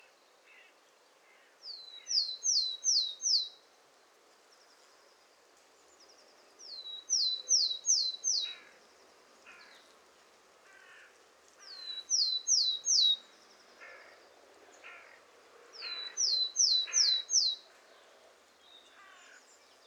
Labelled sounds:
Willow Tit (Poecile montanus)
- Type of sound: song
- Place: Grande-Rivière Château, Jura, Bourgogne-Franche-Comté, France
- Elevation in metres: 900
- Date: 2021-04-02 07:30